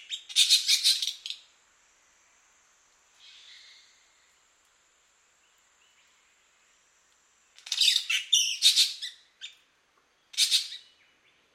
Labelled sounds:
Tooth-billed Bowerbird (Scenopoeetes dentirostris)
- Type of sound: song